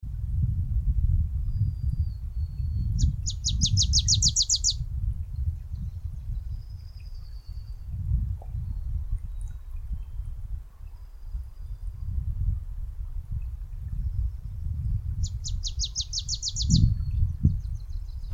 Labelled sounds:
Wilson's Warbler (Cardellina pusilla)
- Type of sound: song
- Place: Archangel Trailhead, Matanuska-Susitna, Alaska, United States
- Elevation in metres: 650
- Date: 2017-05-28 09:15